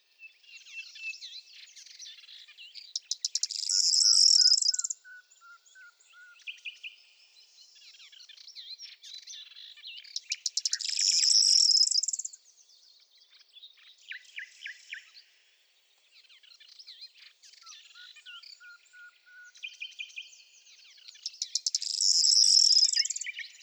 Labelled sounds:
Corn Bunting (Emberiza calandra)
- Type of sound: song
- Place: Arrondissement de Prades (near Arboussols), Pyrénées-Orientales, Occitanie, Marcevol, France
- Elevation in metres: 600
- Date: 2022-05-12 06:44